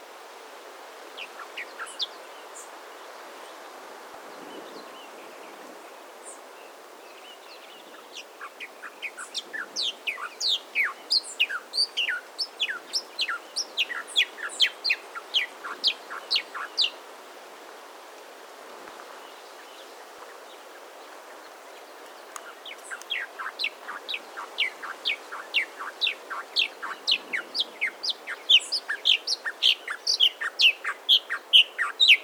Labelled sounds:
Bahama Mockingbird (Mimus gundlachii)
- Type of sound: song